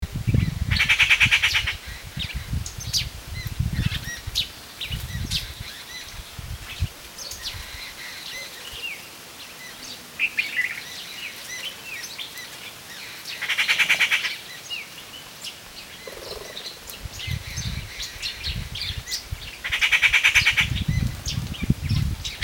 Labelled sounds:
Rufous Treepie (Dendrocitta vagabunda)
- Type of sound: call
- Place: Sinhgad Payatha (near Aatekar Vasti), Pune, Maharashtra, India
- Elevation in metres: 700
- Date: 2014-01-15 13:47